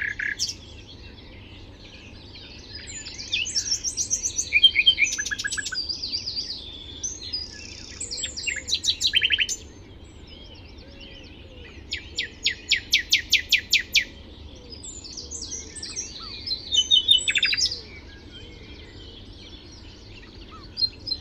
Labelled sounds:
Common Nightingale (Luscinia megarhynchos)
- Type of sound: song